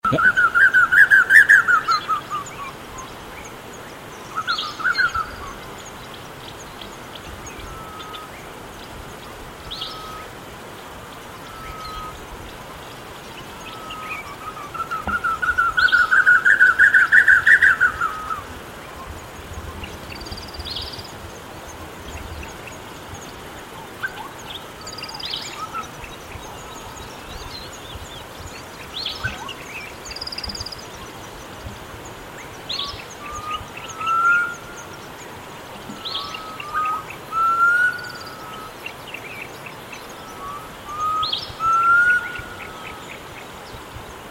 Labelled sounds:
Black Cuckoo (Cuculus clamosus)
- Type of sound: call
- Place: Grahamstown, Western District, Eastern Cape, South Africa
- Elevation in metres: 400
- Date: 2014-10-27 11:00
- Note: No modification or shortening. Valley bushveld along a river